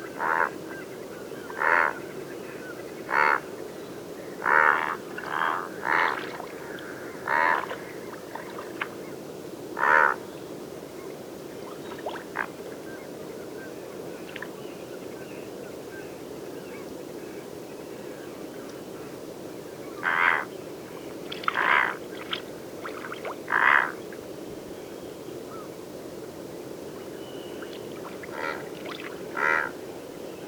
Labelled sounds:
Razorbill (Alca torda)
- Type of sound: call
- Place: Bindal, Nordland, Norway
- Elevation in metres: 0
- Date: 2021-06-03 22:45